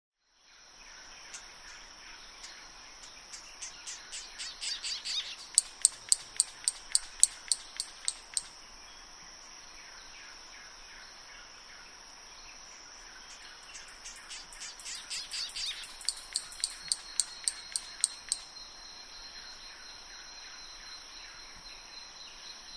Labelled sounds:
Pink-footed Puffback (Dryoscopus angolensis)
- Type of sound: song
- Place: Buhoma, Bwindi Impenetrable Forest, Uganda
- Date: 2022-06-25 11:00
- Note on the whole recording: Bizarre song of a male bird